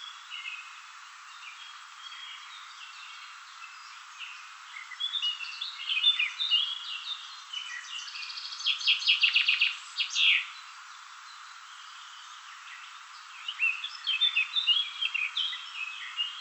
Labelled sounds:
Common Chaffinch (Fringilla coelebs)
- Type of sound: song